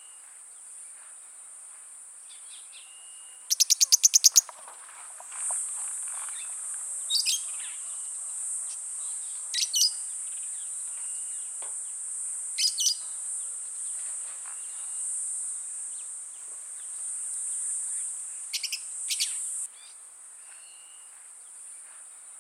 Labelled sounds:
Fischer's Lovebird (Agapornis fischeri)
- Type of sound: call